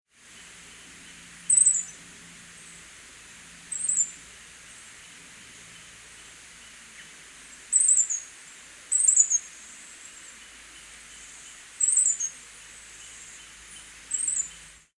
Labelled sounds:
Mountain Wren (Troglodytes solstitialis)
- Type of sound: call
- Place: R.N. Rio Blanco, Caldas, Colombia
- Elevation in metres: 2600
- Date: 2009-12-29 16:15